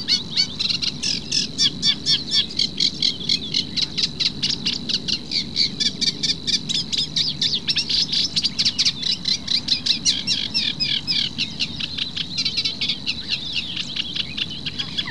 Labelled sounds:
Eurasian Reed Warbler (Acrocephalus scirpaceus)
- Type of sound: song